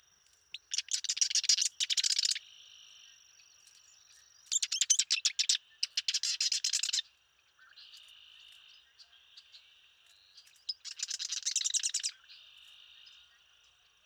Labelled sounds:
Marsh Wren (Cistothorus palustris)
- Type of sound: song
- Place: San Lorenzo Cacaotepec, San Lorenzo Cacaotepec, Oaxaca, Mexico
- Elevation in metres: 1600
- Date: 2021-04-19 07:00